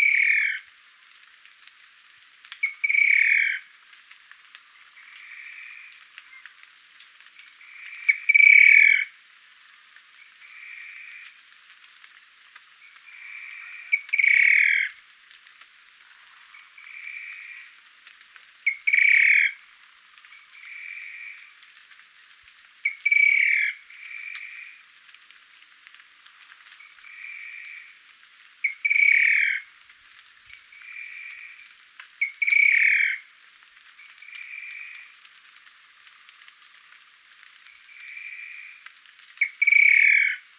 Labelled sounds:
Chachapoya Antpitta (Grallaria gravesi)
- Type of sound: song